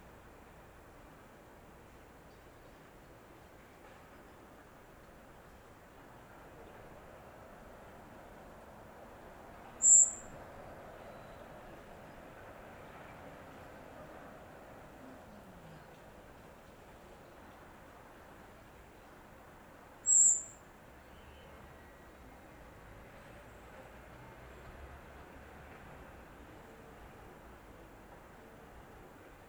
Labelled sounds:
Grey-backed Thrush (Turdus hortulorum)
- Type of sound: call